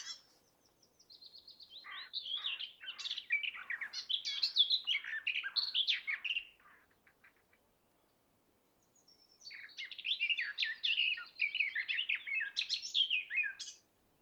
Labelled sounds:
Garden Warbler (Sylvia borin)
- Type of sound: song